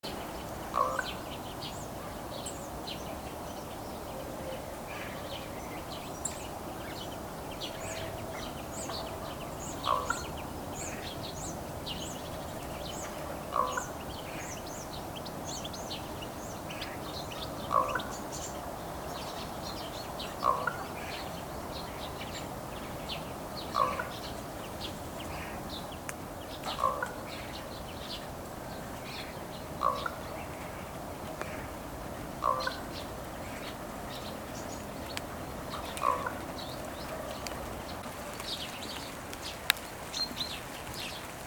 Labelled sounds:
Northern Raven (Corvus corax)
- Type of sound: call
- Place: Cheboksary, gorod Cheboksary, Chuvash Republic, Russian Federation
- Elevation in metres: 140
- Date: 2014-09-07 09:00